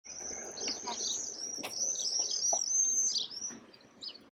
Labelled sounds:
Common Swift (Apus apus)
- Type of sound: song
- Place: Locarno, Locarno, Ticino, Switzerland
- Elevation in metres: 220
- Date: 2017-06-26 10:00